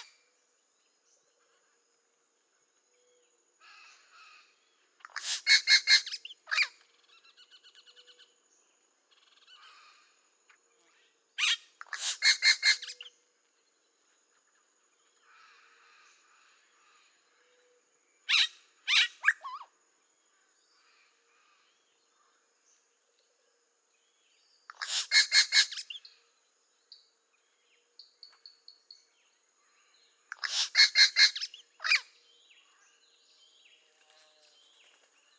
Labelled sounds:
Yellow-rumped Cacique (Cacicus cela)